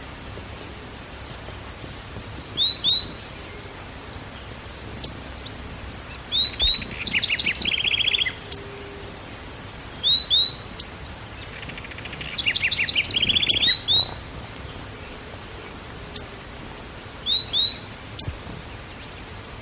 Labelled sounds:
Purple-throated Euphonia (Euphonia chlorotica)
- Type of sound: call